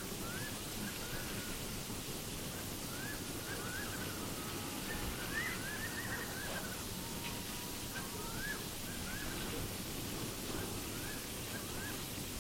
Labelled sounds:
Fiery-necked Nightjar (Caprimulgus pectoralis)
- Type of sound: call